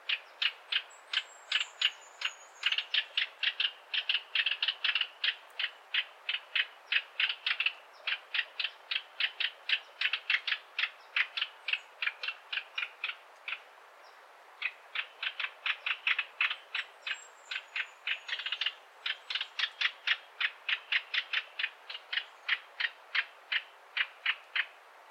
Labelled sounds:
Plain-tailed Wren (Pheugopedius euophrys)
- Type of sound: call